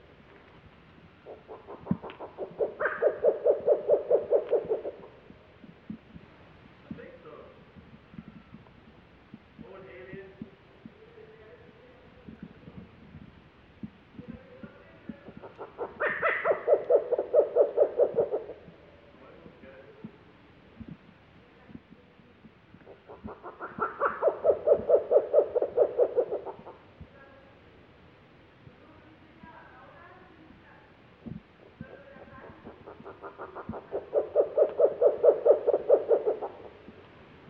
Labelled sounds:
Rufous-legged Owl (Strix rufipes)
- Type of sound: song
- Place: PN La Campana, Chile
- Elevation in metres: 500
- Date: 2015-04-25 21:00